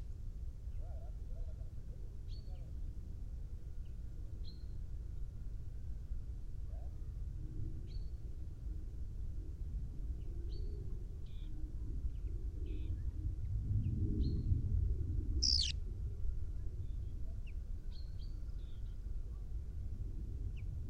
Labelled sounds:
Corn Bunting (Emberiza calandra)
- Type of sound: call